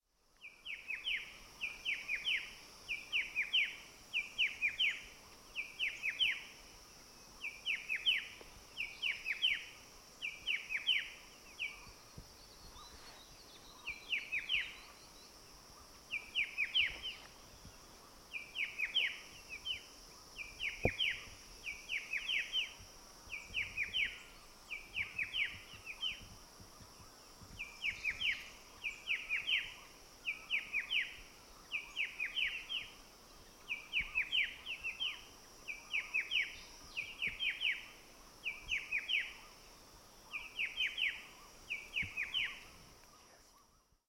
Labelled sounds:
Blyth's Shrike-babbler (Pteruthius aeralatus)
- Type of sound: song
- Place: Mount Victoria, Myanmar
- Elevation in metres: 2800
- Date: 2016-03-31 09:00
- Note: 2700m. Pair present; male singing continuously from tall roadside trees